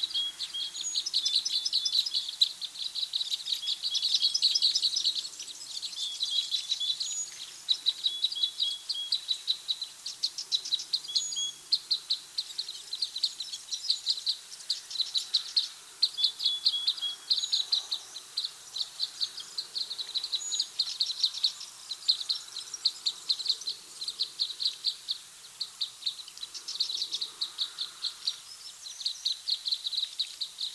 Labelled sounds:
Red Crossbill (Loxia curvirostra)